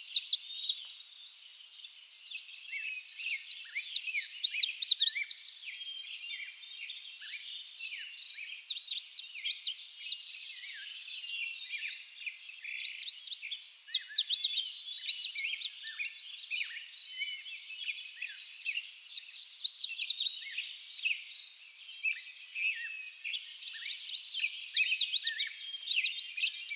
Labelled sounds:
Red-faced Warbler (Cardellina rubrifrons)